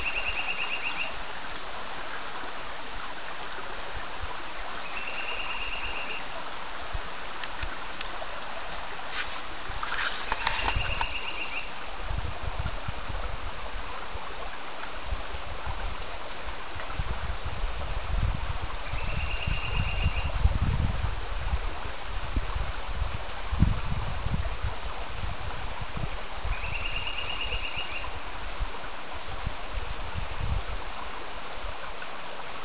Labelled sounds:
Grey-hooded Attila (Attila rufus)
- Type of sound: call
- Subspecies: rufus
- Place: Rio Bonito de Baixo - Nova Friburgo - RJ, Brazil
- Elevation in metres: 850
- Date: 2014-04-06 13:30